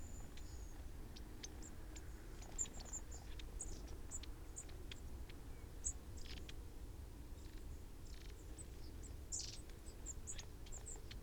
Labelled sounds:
Long-tailed Tit (Aegithalos caudatus)
- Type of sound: call
- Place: Ryedale District (near West Lutton), North Yorkshire, England, United Kingdom
- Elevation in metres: 100
- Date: 2015-10-13 08:12